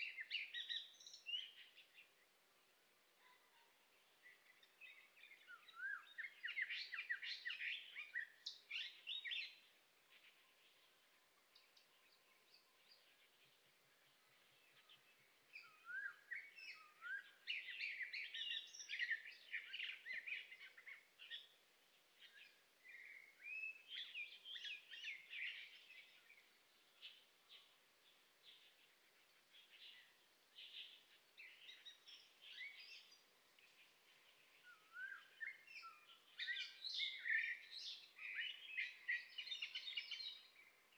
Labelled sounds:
Chinese Blackbird (Turdus mandarinus)
- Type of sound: song